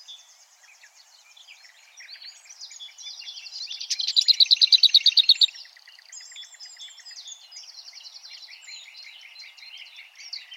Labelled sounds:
Lesser Whitethroat (Curruca curruca)
- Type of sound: song